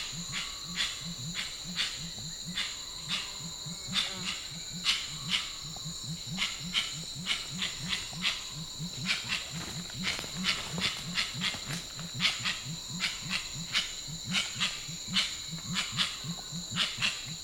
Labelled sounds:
Grey-winged Trumpeter (Psophia crepitans)